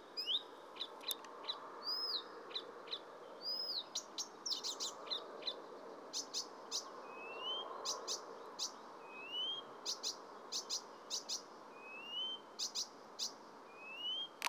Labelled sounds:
Blyth's Reed Warbler (Acrocephalus dumetorum)
- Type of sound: song